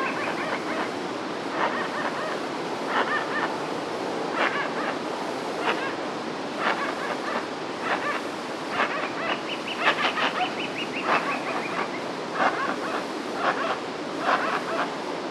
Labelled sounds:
Dusky-legged Guan (Penelope obscura)